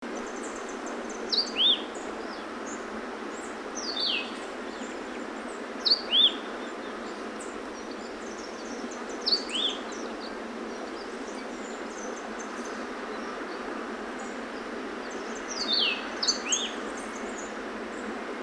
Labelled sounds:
Madagascar Wagtail (Motacilla flaviventris)
- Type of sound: call
- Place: Antananarivo, Antananarivo Atsimondrano, Antananarivo, Madagascar
- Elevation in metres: 1200
- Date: 2010-11-27 10:00